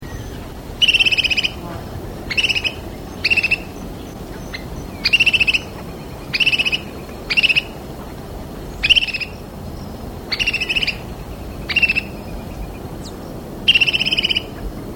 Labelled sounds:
Western Fire-eye (Pyriglena maura)
- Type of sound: alarm call
- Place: Botanical garden of Santa Cruz, Santa Cruz, Bolivia
- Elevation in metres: 350
- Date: 1995-05-23 7:30